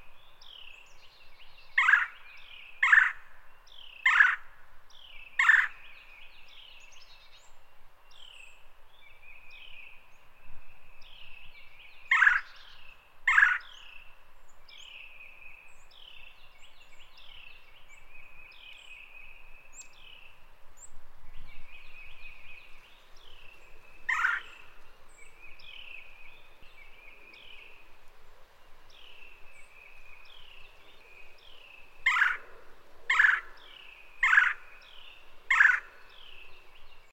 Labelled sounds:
Red-bellied Woodpecker (Melanerpes carolinus)
- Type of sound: call